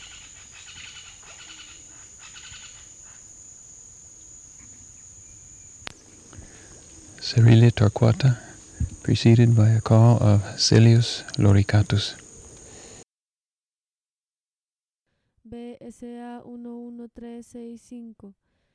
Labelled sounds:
Ringed Kingfisher (Megaceryle torquata)